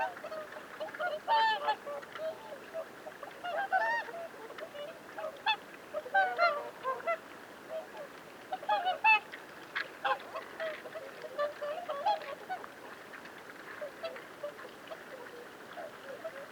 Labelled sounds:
Whooper Swan (Cygnus cygnus)
- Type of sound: call